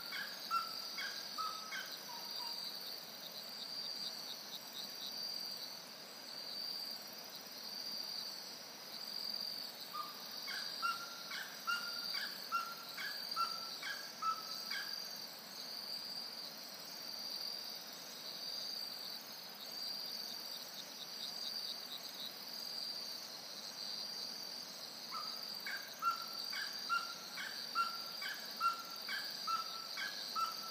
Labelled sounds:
Grey-cowled Wood Rail (Aramides cajaneus)
- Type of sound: song